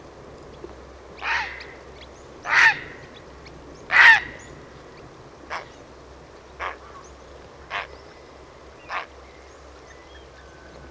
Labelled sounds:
Grey Heron (Ardea cinerea)
- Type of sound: flight call
- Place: Île-de-Sein, Finistère, Bretagne, France
- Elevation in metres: 0
- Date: 2020-08-31 07:00